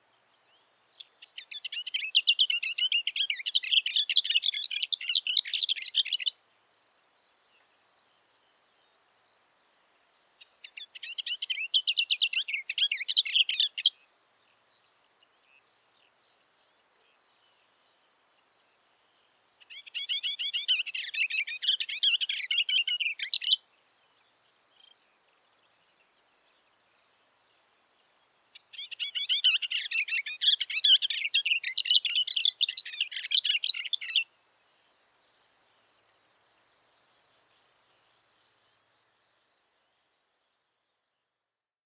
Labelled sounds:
Booted Warbler (Iduna caligata)
- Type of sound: song